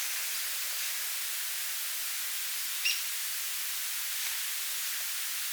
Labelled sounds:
Strickland's Woodpecker (Leuconotopicus stricklandi)
- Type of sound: call
- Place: Parque las maravillas, Ciudad de México, Mexico
- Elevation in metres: 3000
- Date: 2020-07-25 07:30